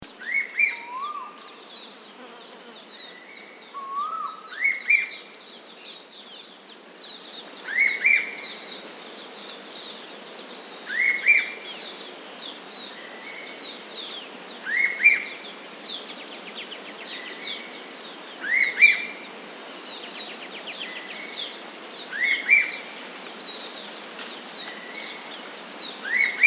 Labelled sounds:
Ornate Pitta (Pitta concinna)
- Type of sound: song
- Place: Pantar Island, near Baranusa, site 2, East Nusa Tenggara, Indonesia
- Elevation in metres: 20
- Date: 2013-10-18 07:30
- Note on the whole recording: Subspecies is attributed to concinna based on the fact that this is the sspp on islands both east and west of Pantar. Response to playback, but different bird to XC153465. These birds were in dry scrub and cashew nut plantation with scattered remnant and fruit trees